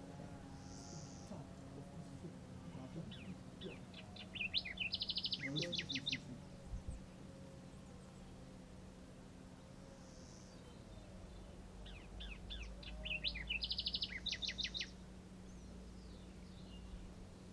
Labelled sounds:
House Wren (Troglodytes aedon)
- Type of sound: song